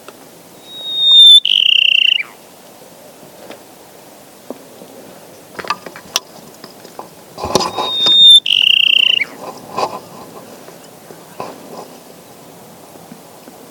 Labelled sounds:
African Rock Pipit (Anthus crenatus)
- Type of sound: song